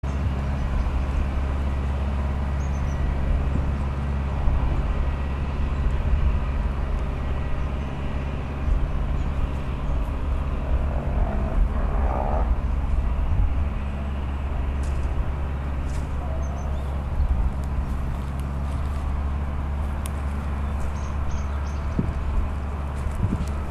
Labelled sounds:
Great Tit (Parus major)
- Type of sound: call
- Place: parque del alamillo, sevilla, andalucía, Spain
- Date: 2014-01-27
- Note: Diferent type calls. Sorry for the human noise in background. Great park with natural vegetation. Varios tipos de llamadas de un ejemplar. Perdón por el exceso de ruidos humanos en el ambiente. Gran parque periurbano con abundante vegetación autóptona de árboles y arbustos